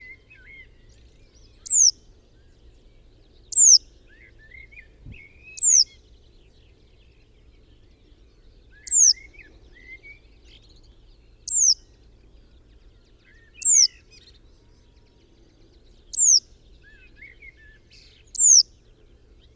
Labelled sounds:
Western Yellow Wagtail (Motacilla flava)
- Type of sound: call, flight call
- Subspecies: flavissima
- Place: Ryedale District, (near Helperthorpe), North Yorkshire, England, United Kingdom
- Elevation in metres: 80
- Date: 2019-05-14 06:20